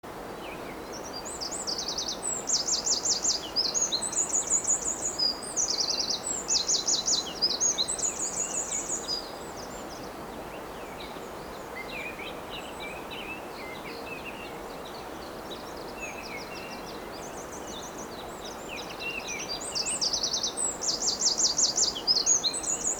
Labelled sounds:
Eurasian Wren (Troglodytes troglodytes)
- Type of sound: song
- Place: El'brus, Elbrussky District, Kabardino-Balkarian Republic, Russian Federation
- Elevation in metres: 2300
- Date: 2024-04-20 07:00